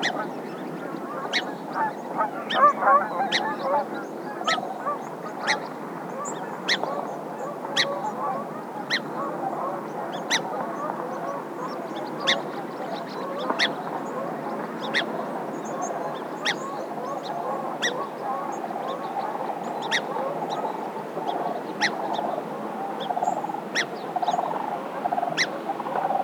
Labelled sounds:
Song Sparrow (Melospiza melodia)
- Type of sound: call